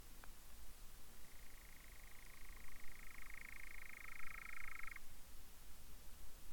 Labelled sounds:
European Nightjar (Caprimulgus europaeus)
- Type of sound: song
- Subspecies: europaeus
- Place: Falkenberg, Halland County, Sweden
- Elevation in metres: 190
- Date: 2022-07-17 23:00